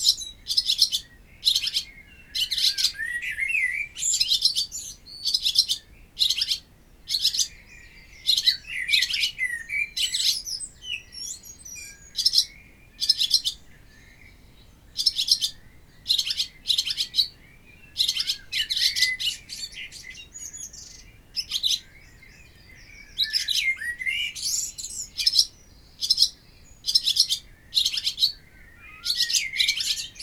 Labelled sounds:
Barn Swallow (Hirundo rustica)
- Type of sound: song